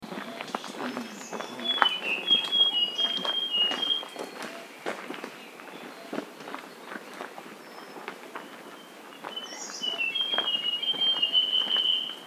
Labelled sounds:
Chinese Blue Flycatcher (Cyornis glaucicomans)
- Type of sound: song
- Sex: male
- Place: Laojunshan NP, Yibin, Sichuan, China
- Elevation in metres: 1000
- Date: 2013-05-22 09:25